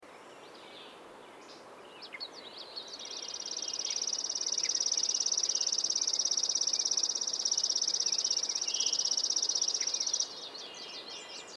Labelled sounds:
Chipping Sparrow (Spizella passerina)
- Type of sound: song
- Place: Revelstoke, Columbia-Shuswap, British Columbia, Canada
- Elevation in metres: 440
- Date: 2016-06-23 08:30